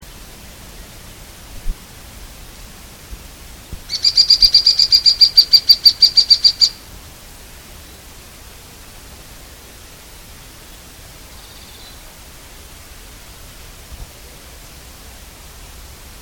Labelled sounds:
Lesser Spotted Woodpecker (Dryobates minor)
- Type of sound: song
- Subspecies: buturlini
- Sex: male
- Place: Dabravata, Strelcha, Pazardzhik Province, Bulgaria
- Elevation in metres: 550
- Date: 2015-04-11 17:25
- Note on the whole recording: Nasty plane in the background